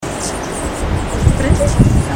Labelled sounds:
Indigo-capped Hummingbird (Saucerottia cyanifrons)
- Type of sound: call
- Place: Jardin Encantado (San Francisco, Cundinamarca), Colombia
- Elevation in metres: 1500
- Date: 2011-12-31 14:00